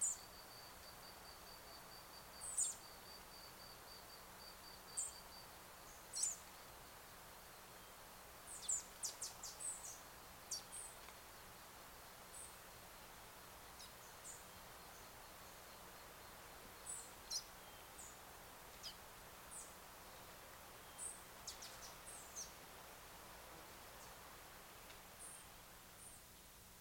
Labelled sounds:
Bay-headed Tanager (Tangara gyrola)